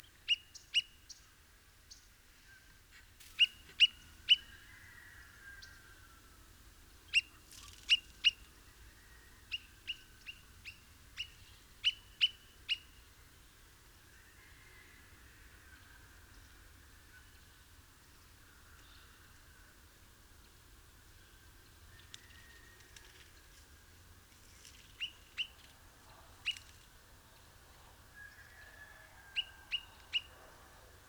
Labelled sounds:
Greater Pewee (Contopus pertinax)
- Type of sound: call
- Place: Santa María Atzompa, Santa María Atzompa, Oaxaca, Mexico
- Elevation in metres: 1700
- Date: 2020-12-24 07:00